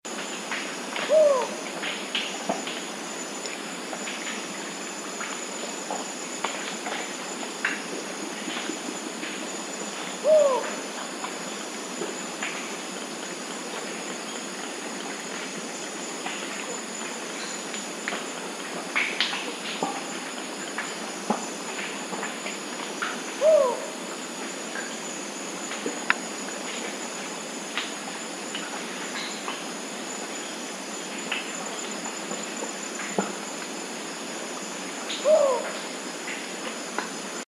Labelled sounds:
Black Bittern (Ixobrychus flavicollis)
- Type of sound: call
- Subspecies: australis
- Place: Pantar Island, mangrove near Maliang (2), Indonesia
- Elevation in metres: 0
- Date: 2013-10-18 19:37